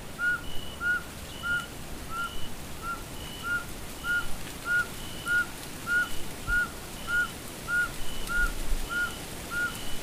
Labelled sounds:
Yungas Pygmy Owl (Glaucidium bolivianum)
- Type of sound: song